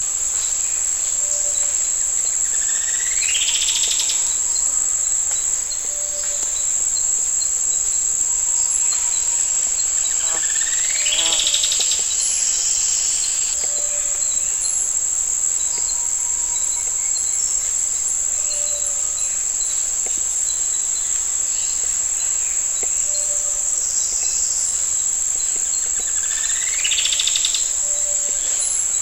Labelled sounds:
Striped Woodcreeper (Xiphorhynchus obsoletus)
- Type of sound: song
- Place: Caño Colorado, Monagas, Venezuela
- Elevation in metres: 0
- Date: 1994-05-22
- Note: ID certainty 100%. (Archiv. tape 10 side A track 19 seq. A)